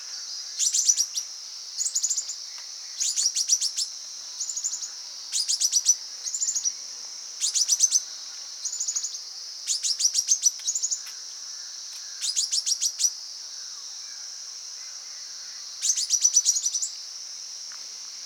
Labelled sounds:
Crimson Sunbird (Aethopyga siparaja)